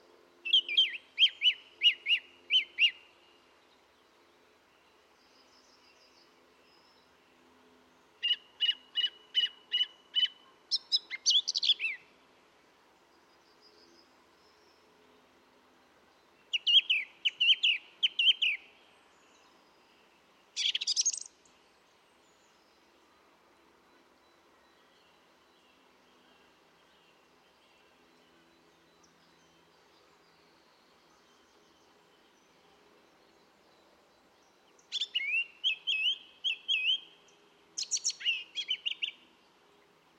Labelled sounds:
Song Thrush (Turdus philomelos)
- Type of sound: song
- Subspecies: philomelos
- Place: Radelfingen, Aarberg, Bern, Switzerland
- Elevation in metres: 460
- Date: 2017-03-04 9:00